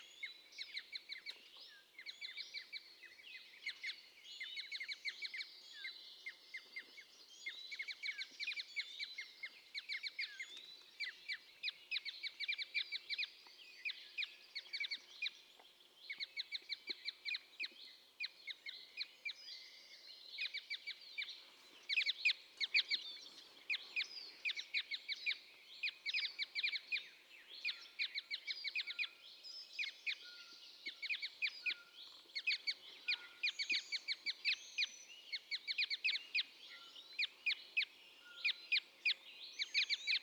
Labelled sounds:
Red Crossbill (Loxia curvirostra)